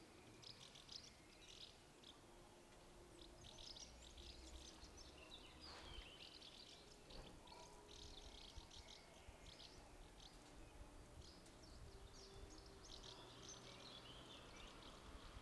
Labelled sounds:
Common House Martin (Delichon urbicum)
- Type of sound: begging call, call, hatchling or nestling
- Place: Villa Reatina, Rieti, Provincia di Rieti, Lazio, Italy
- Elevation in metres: 420
- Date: 2020-04-27 20:00